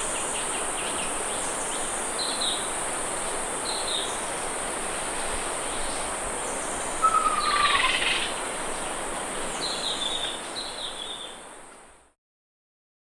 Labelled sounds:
Crescent-chested Babbler (Cyanoderma melanothorax)
- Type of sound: song